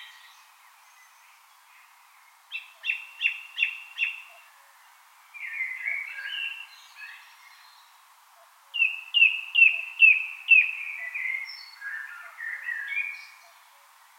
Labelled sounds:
Song Thrush (Turdus philomelos)
- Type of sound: song